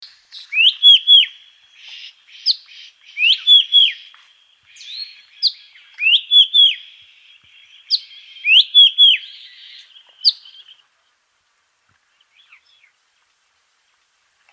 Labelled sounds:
White-browed Scrub Robin (Cercotrichas leucophrys)
- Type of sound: song
- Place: Afar plains, Afar, Ethiopia
- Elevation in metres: 900
- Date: 2015-12-09